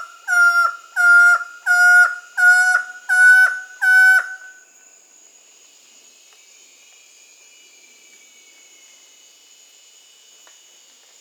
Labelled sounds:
Slaty-backed Forest Falcon (Micrastur mirandollei)
- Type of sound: song